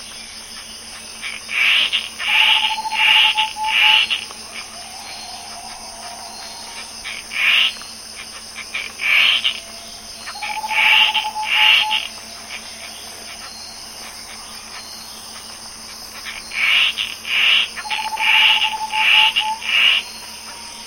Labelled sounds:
Fluffy-backed Tit-Babbler (Macronus ptilosus)
- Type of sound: call
- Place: Borneo Rainforest Lodge, Danum Valley, Sabah, Borneo, Malaysia
- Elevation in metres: 170
- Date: 2015-11-15 10:30